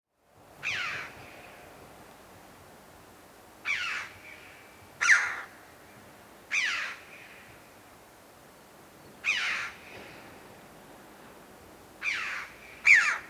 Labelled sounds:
Red-billed Chough (Pyrrhocorax pyrrhocorax)
- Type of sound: call
- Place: Khakestar, Razavi Khorasan Province, Iran
- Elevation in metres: 1600
- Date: 2022-05-02 09:30